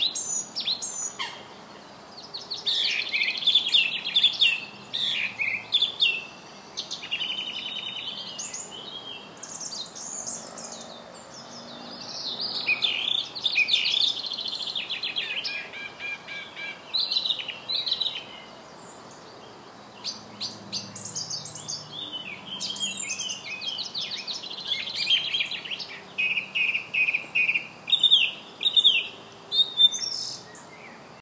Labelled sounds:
Common Nightingale (Luscinia megarhynchos)
- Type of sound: song